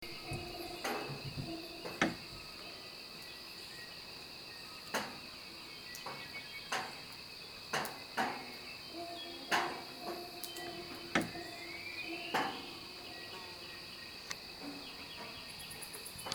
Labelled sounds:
Highland Guan (Penelopina nigra)
- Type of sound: song
- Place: Parque Nacional La Muralla, Olancho, Honduras
- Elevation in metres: 900
- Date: 2016-07-29 05:30